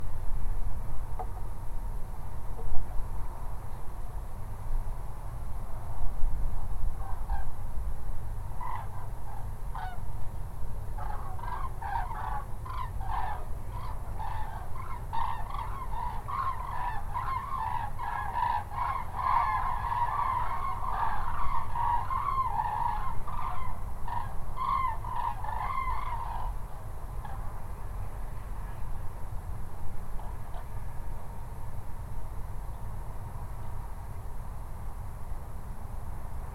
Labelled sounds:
Common Crane (Grus grus)
- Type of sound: nocturnal flight call
- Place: Saint-Avertin, Indre-et-Loire, Centre-Val de Loire, France
- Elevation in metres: 90
- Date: 2021-02-20 21:07